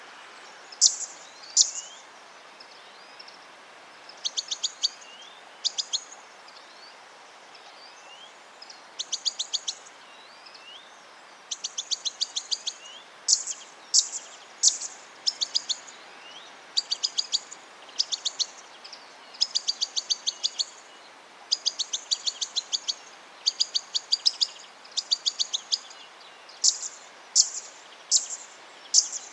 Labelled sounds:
Zitting Cisticola (Cisticola juncidis)
- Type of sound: call, song
- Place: Praia do Forte do Cão, Caminha, Viana do Castelo, Portugal
- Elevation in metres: 0
- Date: 2024-03-17 12:18